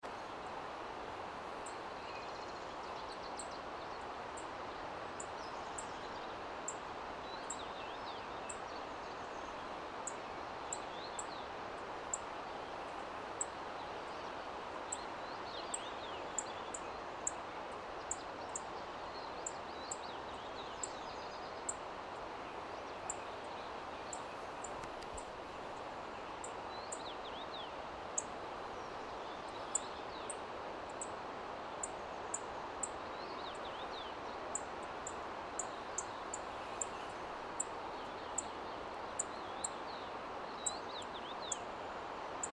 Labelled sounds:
Black-faced Bunting (Emberiza spodocephala)
- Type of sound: call
- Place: Kabansky District, Buryatiya Republits, Russian Federation
- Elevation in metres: 900
- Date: 2019-06-06 04:30